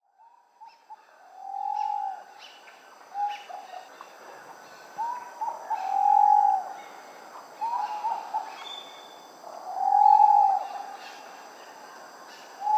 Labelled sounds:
Dusky Pigeon (Patagioenas goodsoni)
- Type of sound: song
- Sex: male
- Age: adult
- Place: Parque Nacional Natural Utría, Choco, Colombia
- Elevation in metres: 10
- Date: 2018-10-19 07:55